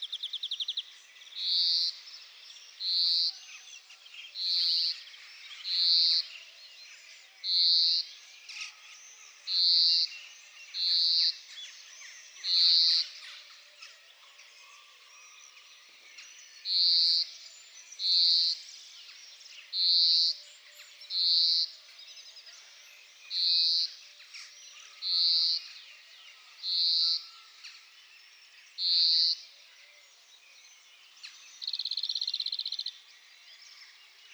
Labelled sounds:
European Greenfinch (Chloris chloris)
- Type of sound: song
- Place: Arrondissement de Rouen (near Rives-en-Seine), Seine-Maritime, Normandie, France
- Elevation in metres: 10
- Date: 2022-05-20 21:43
- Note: Tascam DR05X and Dodtronic parabole